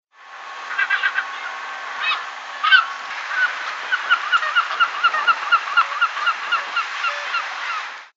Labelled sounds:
Kelp Gull (Larus dominicanus)
- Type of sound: song
- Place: Isla Elefante, Antarctic Peninsula, Antarctica
- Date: 2000-12-04